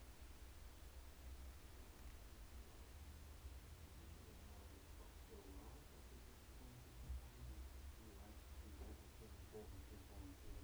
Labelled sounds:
Tropidopola cylindrica
- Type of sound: calling song